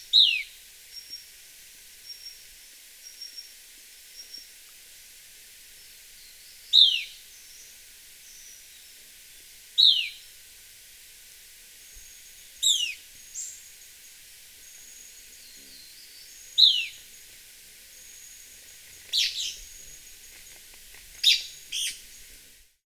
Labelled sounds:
Euler's Flycatcher (Lathrotriccus euleri)
- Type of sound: song